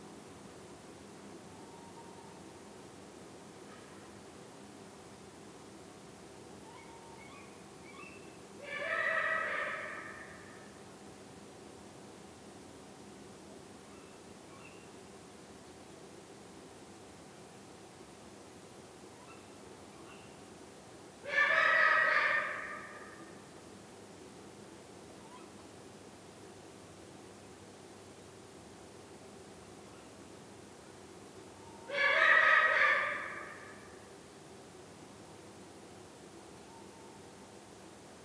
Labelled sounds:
Eurasian Eagle-Owl (Bubo bubo)
- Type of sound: song